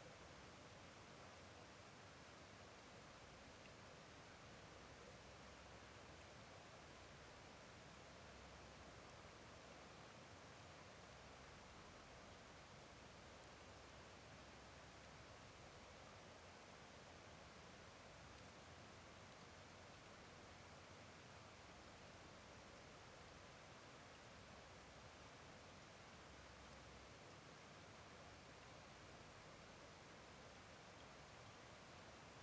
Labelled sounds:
Gyrfalcon (Falco rusticolus)
- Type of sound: call